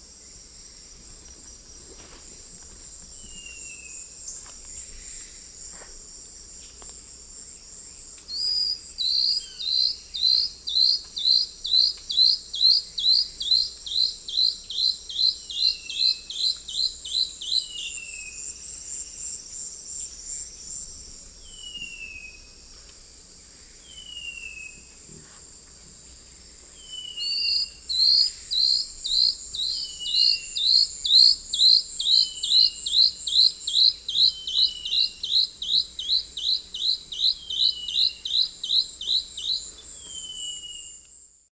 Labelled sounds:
Plain-throated Antwren (Isleria hauxwelli)
- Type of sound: song